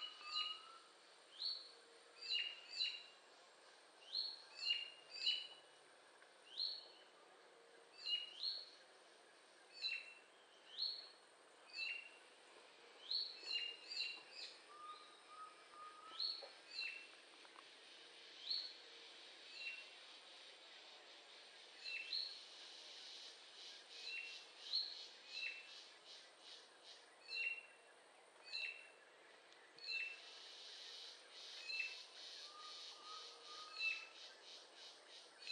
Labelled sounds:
Hauxwell's Thrush (Turdus hauxwelli)
- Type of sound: song